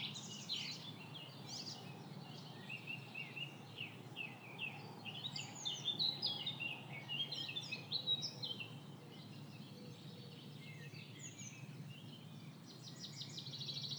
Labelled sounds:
Eurasian Blackcap (Sylvia atricapilla)